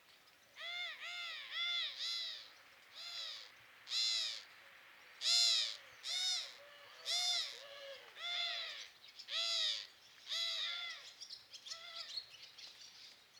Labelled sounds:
Eurasian Collared Dove (Streptopelia decaocto)
- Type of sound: flight call
- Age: adult
- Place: Charigny, Côte-d'Or, Bourgogne-Franche-Comté, France
- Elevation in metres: 420
- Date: 2023-08-15 08:30
- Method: in the hand